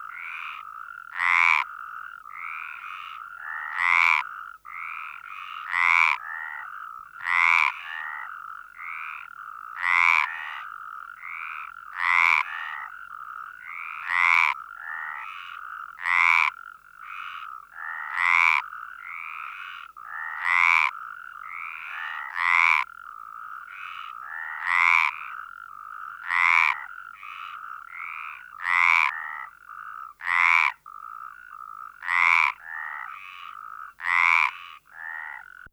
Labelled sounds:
Mediterranean Tree Frog (Hyla meridionalis)
- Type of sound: advertisement call